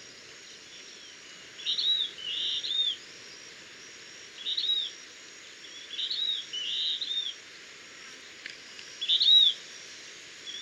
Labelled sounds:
Yellow-bellied Elaenia (Elaenia flavogaster)